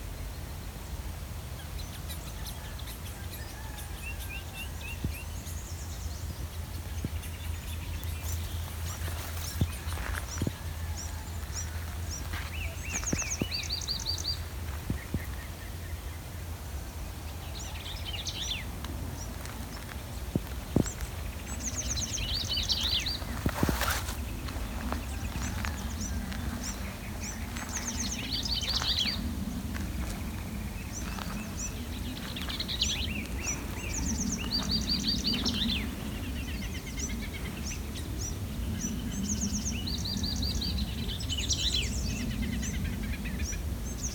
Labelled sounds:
Bell's Vireo (Vireo bellii)
- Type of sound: song